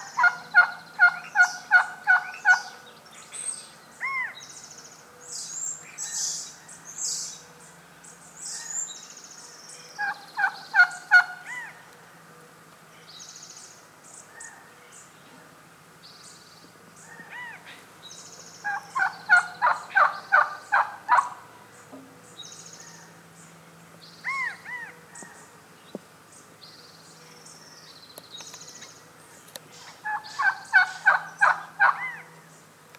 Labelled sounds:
Wild Turkey (Meleagris gallopavo)
- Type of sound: call